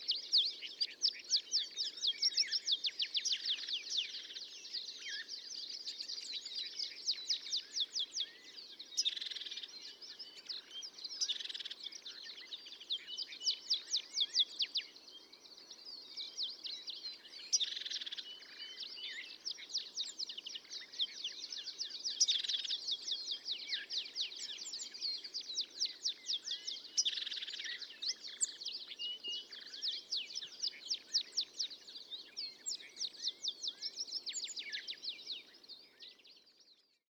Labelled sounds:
Atlantic Canary (Serinus canaria)
- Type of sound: song